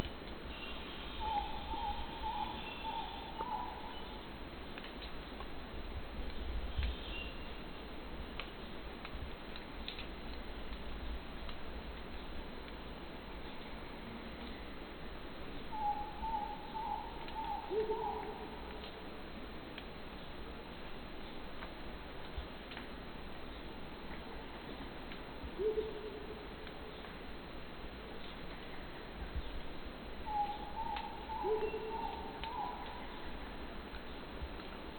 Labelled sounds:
Spotted Antpitta (Hylopezus macularius)
- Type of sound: song
- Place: road to the Rio Cuyuni east of Tumeremo, Bolivar, Venezuela
- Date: 2006-12-30